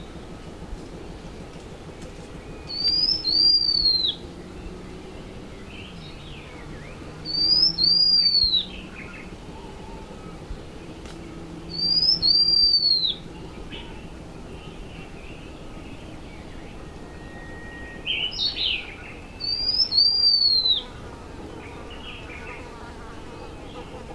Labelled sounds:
Blue-winged Minla (Actinodura cyanouroptera)
- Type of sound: song